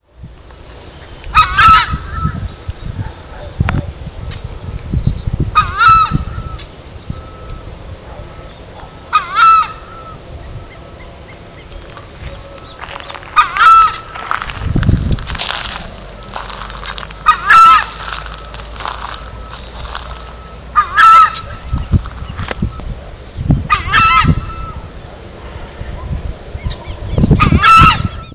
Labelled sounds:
Southern Screamer (Chauna torquata)
- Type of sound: call
- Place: Laguna del Diario, Maldonado, Uruguay
- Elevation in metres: 0
- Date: 2014-02-19 10:00
- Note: Bird adult call near the lagoon